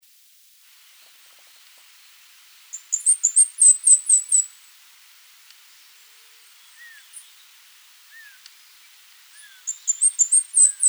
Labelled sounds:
Sao Francisco Sparrow (Arremon franciscanus)
- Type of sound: song
- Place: Palmeiras, Chapada Diamantina, Bahia., Brazil
- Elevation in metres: 750
- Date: 1999-05-05 07:35
- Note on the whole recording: caatinga - 4 cuts of a single bird